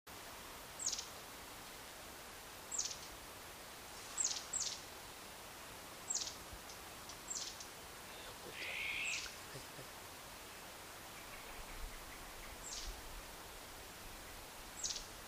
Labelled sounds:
Great Tit (Parus major)
- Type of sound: call
- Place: observatorio de la rocina, el rocío, huelva, andalucía, Spain
- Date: 2015-10-02